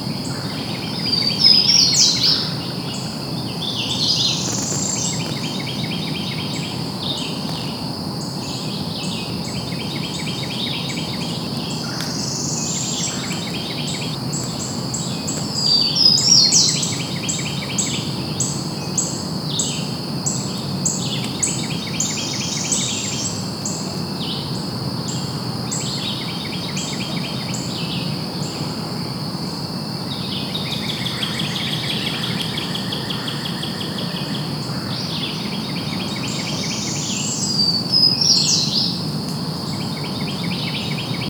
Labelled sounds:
Swainson's Warbler (Limnothlypis swainsonii)
- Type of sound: song